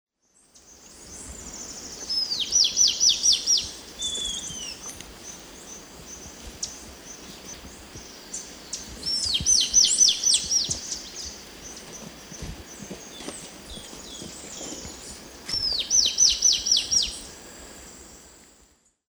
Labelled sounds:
Russet Antshrike (Thamnistes anabatinus)
- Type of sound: song
- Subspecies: aequatorialis
- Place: Napo: km 11.6 Narupa-Loreto road, Ecuador
- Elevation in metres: 1350
- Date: 1994-09-25